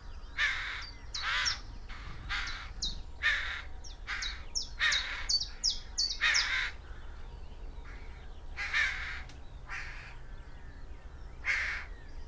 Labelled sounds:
Carrion Crow (Corvus corone)